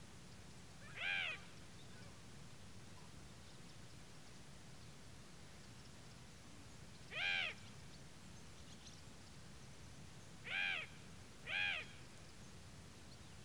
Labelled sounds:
Northern Raven (Corvus corax)
- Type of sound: call